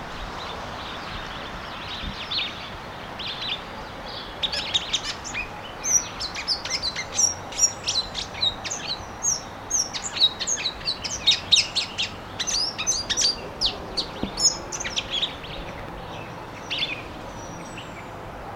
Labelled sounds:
Malachite Sunbird (Nectarinia famosa)
- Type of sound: song